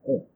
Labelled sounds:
Common Ostrich (Struthio camelus)
- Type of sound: "Boo"
- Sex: male
- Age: adult
- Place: Valley Mills, Bosque County, Texas, United States
- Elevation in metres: 200
- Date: 2021-10-28